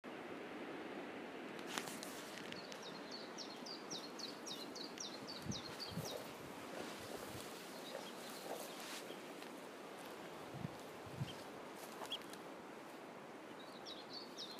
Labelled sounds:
Common Chiffchaff (Phylloscopus collybita)
- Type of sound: song
- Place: Horssten, Uppland, Sweden
- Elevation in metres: 5
- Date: 2016-06-17 13:00